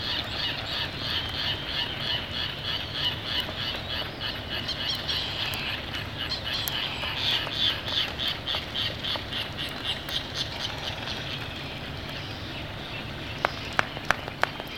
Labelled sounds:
Laysan Albatross (Phoebastria immutabilis)